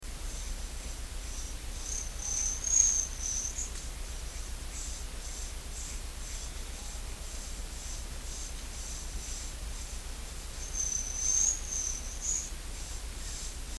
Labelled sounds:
Golden-crowned Spadebill (Platyrinchus coronatus)
- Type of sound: song
- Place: Cristalino Jungle Lodge, MT, Brazil
- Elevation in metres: 240
- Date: 2004-06-01
- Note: Previously published on AVoCet as AV10184. Certainty: 100%. ID determined by: not specifically indicated; recordist normally sees birds recorded and indicates if any question; matches XC cuts. GPS: Google Earth